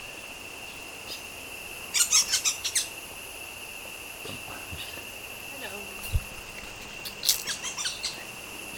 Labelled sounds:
Streaked Flycatcher (Myiodynastes maculatus)
- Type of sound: call
- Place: Talari Lodge, Costa Rica
- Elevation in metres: 700
- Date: 2019-03-07 06:30
- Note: sub species assumed